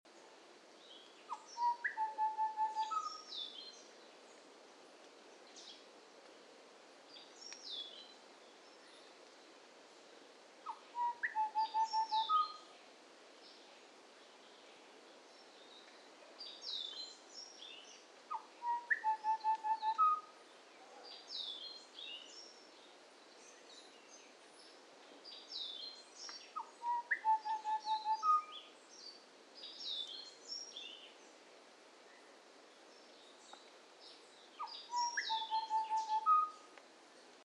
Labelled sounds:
Rufous-and-white Wren (Thryophilus rufalbus)
- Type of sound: song
- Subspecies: castanonotus
- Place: Boquete, Boquete District, Chiriquí Province, Panama
- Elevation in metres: 1400
- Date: 2019-06-29 17:00